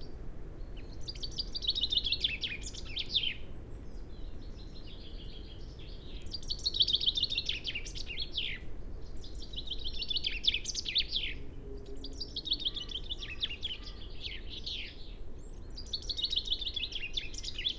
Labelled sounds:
Common Chaffinch (Fringilla coelebs)
- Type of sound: song